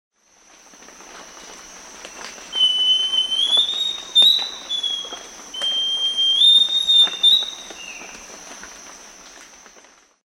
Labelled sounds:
Northern Schiffornis (Schiffornis veraepacis)
- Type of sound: song
- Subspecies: rosenbergi
- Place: Esmeraldas: Playa de Oro, village and vicinity, Río Santiago, Ecuador
- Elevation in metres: 300